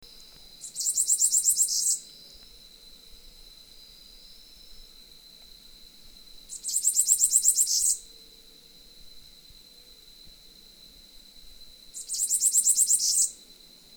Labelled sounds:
Bananaquit (Coereba flaveola)
- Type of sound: song
- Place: Botucatu, São Paulo, Brazil
- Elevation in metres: 850
- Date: 2016-12-17 07:00